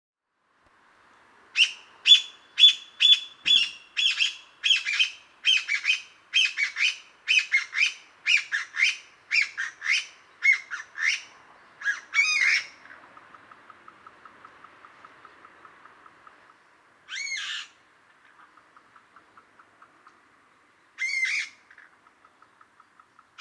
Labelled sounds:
Chinese Bamboo Partridge (Bambusicola thoracicus)
- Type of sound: song
- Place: Lake Inba Numa, Narita, Japan
- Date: 2015-05-17 8:00